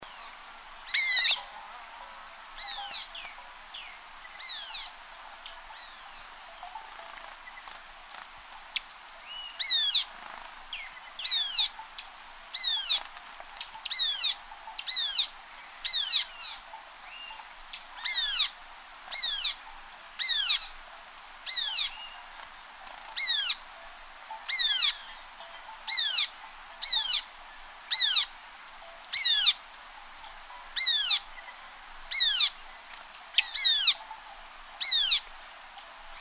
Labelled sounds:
Tropical Gnatcatcher (Polioptila plumbea)
- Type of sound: chamado
- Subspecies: atricapilla
- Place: Área 6 - Consultoria Terracal, Guadalupe-PI, Piauí, Brazil
- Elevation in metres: 155
- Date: 2015-03-19 16:55